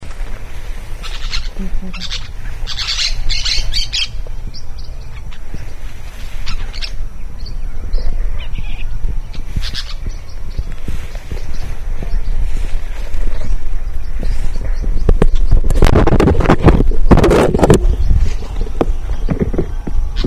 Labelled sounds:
Orange-chinned Parakeet (Brotogeris jugularis)
- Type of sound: song
- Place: Vereda Cumaca, Municipio de Tibacuy, Cundinamarca, Colombia
- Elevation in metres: 1510
- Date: 2010-01-02 07:00